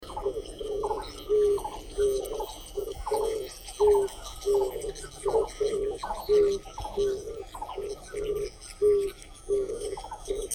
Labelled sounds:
Oriental Turtle Dove (Streptopelia orientalis)
- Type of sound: song
- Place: Bhimtal, Nainital, Uttarakhand, India
- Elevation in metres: 1500
- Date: 2016-04-03 07:30